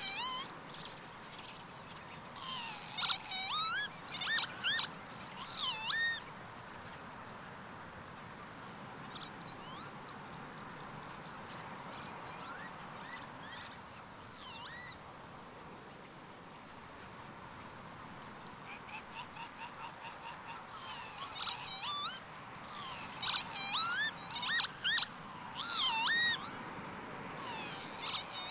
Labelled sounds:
Northern Lapwing (Vanellus vanellus)
- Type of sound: nocturnal flight call